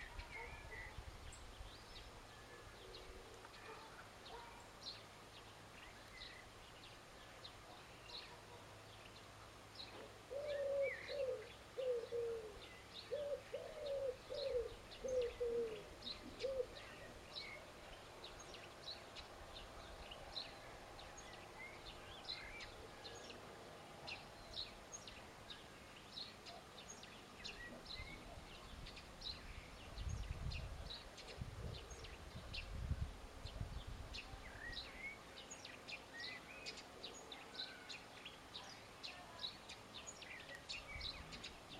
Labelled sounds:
Common Wood Pigeon (Columba palumbus)
- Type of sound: song